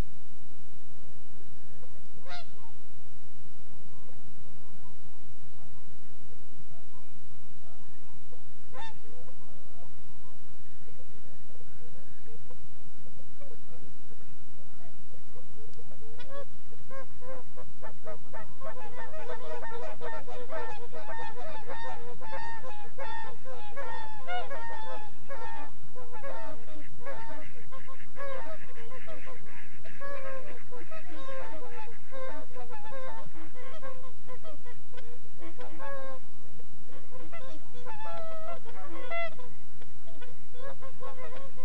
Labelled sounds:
Whooper Swan (Cygnus cygnus)
- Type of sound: nocturnal flight call